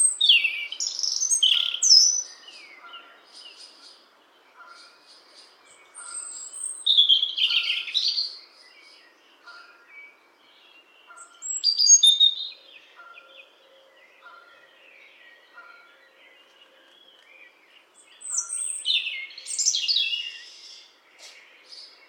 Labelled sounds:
European Robin (Erithacus rubecula)
- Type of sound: song